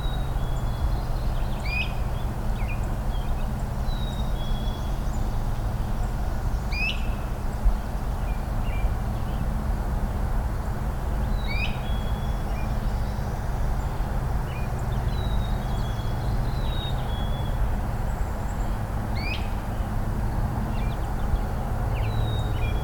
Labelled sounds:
Great Crested Flycatcher (Myiarchus crinitus)
- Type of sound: call